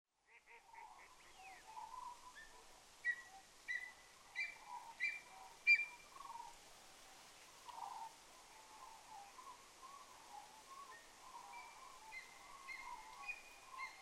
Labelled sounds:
Greater Spotted Eagle (Clanga clanga)
- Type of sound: call
- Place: Akcja Siemianowka Bird Ringing Station (near Siemianowka), Podlaskie Voivodeship, Poland
- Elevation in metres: 150
- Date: 2020-09-29 18:00